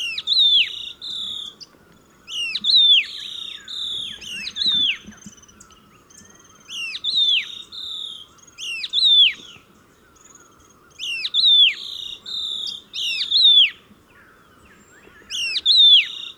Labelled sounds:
Bhutan Laughingthrush (Trochalopteron imbricatum)